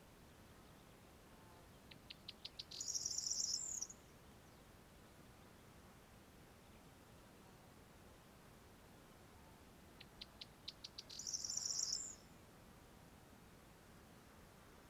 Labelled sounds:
Corn Bunting (Emberiza calandra)
- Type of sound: song